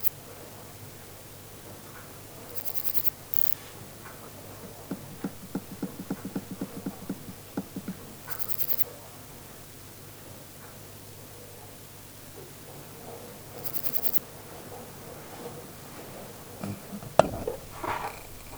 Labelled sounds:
Platycleis falx
- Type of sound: calling song